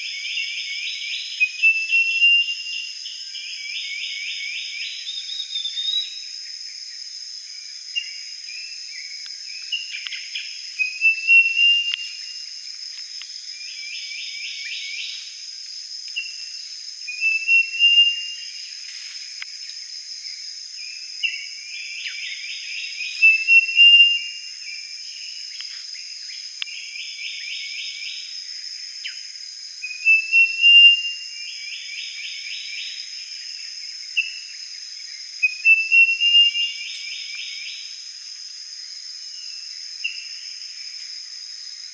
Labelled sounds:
Scaly-breasted Illadopsis (Illadopsis albipectus)
- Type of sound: song